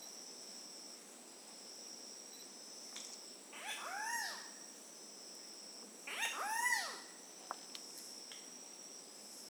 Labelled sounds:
Guianan Cock-of-the-rock (Rupicola rupicola)
- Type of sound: song
- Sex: male
- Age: adult
- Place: Regina, Arrondissement of Cayenne, French Guiana
- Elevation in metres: 240
- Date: 2023-05-20 12:00